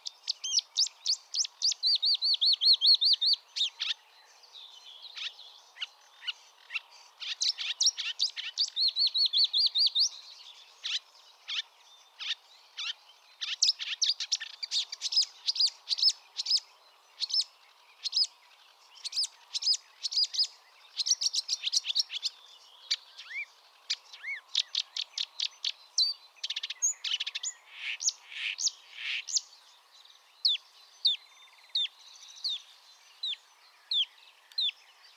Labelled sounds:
Marsh Warbler (Acrocephalus palustris)
- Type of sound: song